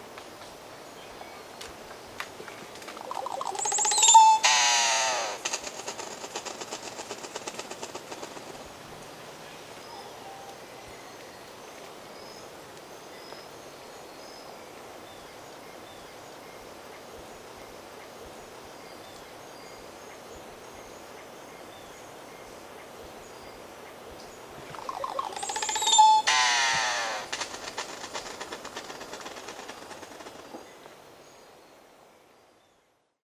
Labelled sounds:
Crested Oropendola (Psarocolius decumanus)
- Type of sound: Song